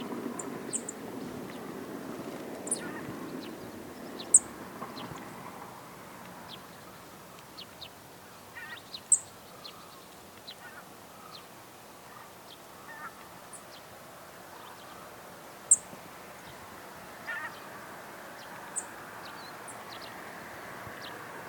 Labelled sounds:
Black-faced Bunting (Emberiza spodocephala)
- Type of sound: call
- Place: Sosan, Chungcheongnam-do, South Korea
- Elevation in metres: 0
- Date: 2021-03-08 08:30